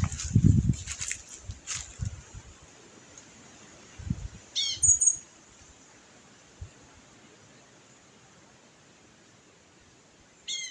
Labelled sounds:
Orange-bellied Euphonia (Euphonia xanthogaster)
- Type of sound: song
- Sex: male
- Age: adult
- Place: Cerro Galicia, Falcón, Venezuela
- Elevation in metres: 1500
- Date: 2022-02-19 07:30